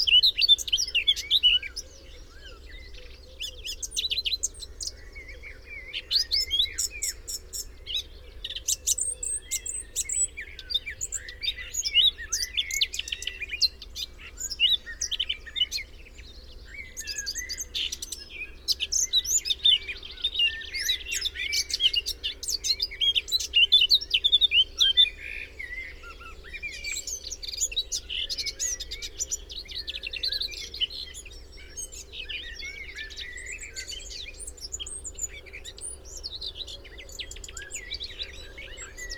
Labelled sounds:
Eurasian Blackcap (Sylvia atricapilla)
- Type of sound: song